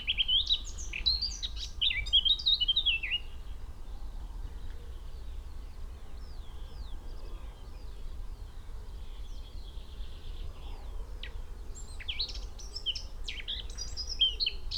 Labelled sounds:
Eurasian Blackcap (Sylvia atricapilla)
- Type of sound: song